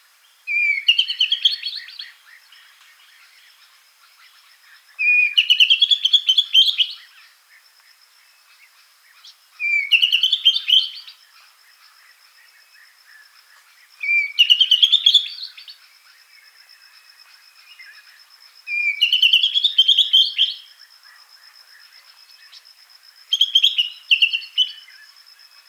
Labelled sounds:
White-browed Scrub Robin (Cercotrichas leucophrys)
- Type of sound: song